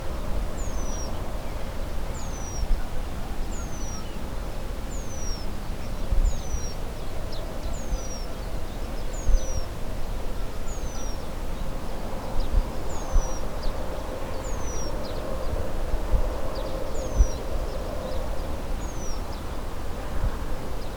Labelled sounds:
Eurasian Penduline Tit (Remiz pendulinus)
- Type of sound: call
- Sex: male
- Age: adult
- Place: Sapal da Aldeia Nova, Vila Real de Santo António, Faro, Portugal
- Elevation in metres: 0
- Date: 2020-02-12 07:30